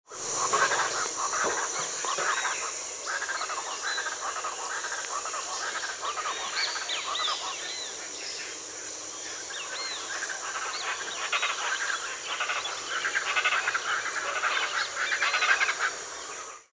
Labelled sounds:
Speckled Chachalaca (Ortalis guttata)
- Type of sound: Call
- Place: El Vaticano wetland, Caquetá, Colombia
- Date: 2021-11-18 07:30